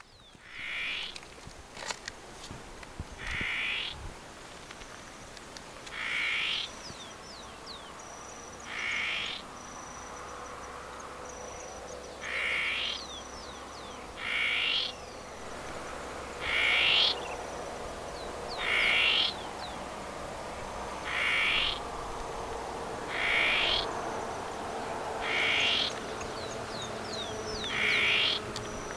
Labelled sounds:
Rufous-winged Antshrike (Thamnophilus torquatus)
- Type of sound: call
- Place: Mucugê, Chapada Diamantina, Bahia, Brazil
- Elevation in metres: 1000
- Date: 2017-11-03 16:30